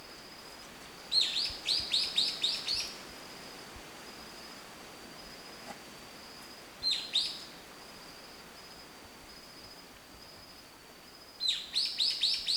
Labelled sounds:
Brown-eared Bulbul (Hypsipetes amaurotis)
- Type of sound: call
- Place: 紅頭森林步道, Taitung County, Taiwan Province, Taiwan
- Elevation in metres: 60
- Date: 2017-03-03 11:00